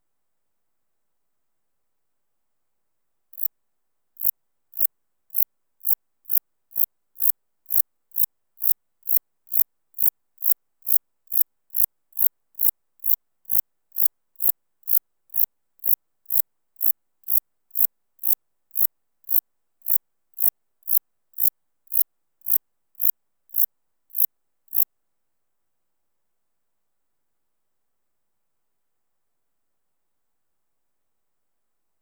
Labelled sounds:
Basque Bush-cricket (Zeuneriana abbreviata)
- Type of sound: calling song
- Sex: male
- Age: adult
- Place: (Pyrénées Atlantiques) Buzy, Tourbiere d’ Ourte et Serruse, 8-VIII-2020 – loc 1, France
- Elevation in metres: 368
- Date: 2020-08-09 01:22
- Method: studio recording